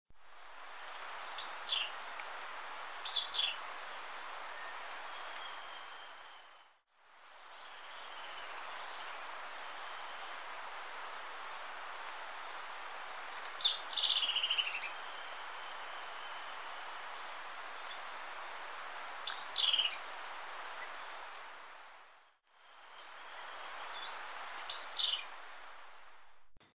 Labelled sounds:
Slaty-capped Flycatcher (Leptopogon superciliaris)
- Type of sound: call
- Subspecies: superciliaris
- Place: Pichincha: Mindo area, Ecuador
- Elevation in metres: 1400
- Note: Moore et al. 2013: Bird Sounds of Ecuador DVD. 2 birds